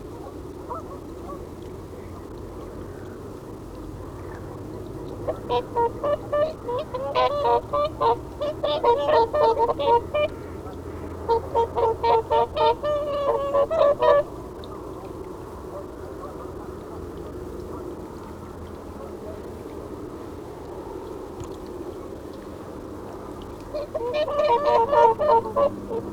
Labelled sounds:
Whooper Swan (Cygnus cygnus)
- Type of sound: call